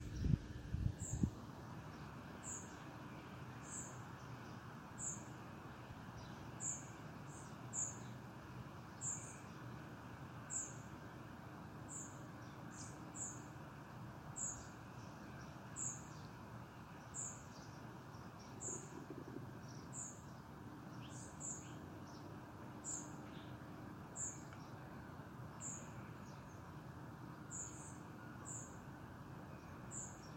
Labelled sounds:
European Pied Flycatcher (Ficedula hypoleuca)
- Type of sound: begging call
- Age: juvenile
- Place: Observatorielunden (near Stockholm), Stockholm Municipality, Stockholms län, Sweden
- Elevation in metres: 40
- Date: 2023-07-15 07:00